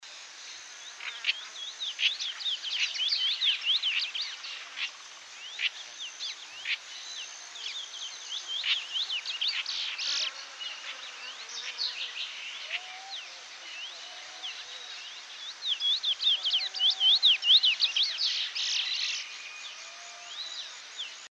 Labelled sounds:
Chestnut-bellied Seed Finch (Sporophila angolensis)
- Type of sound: song
- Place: Lago do Capitão, Rio Purus, Santa Rosa do Purus, Acre, Brazil
- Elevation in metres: 200
- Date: 2008-08-10 11:17
- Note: DCB 632-22f